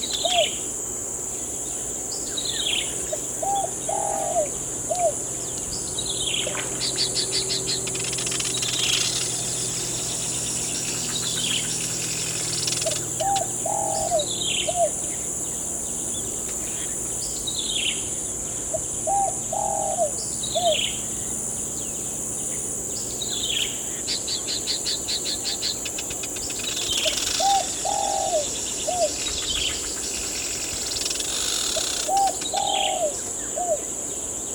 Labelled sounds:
Golden-backed Weaver (Ploceus jacksoni)
- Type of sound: song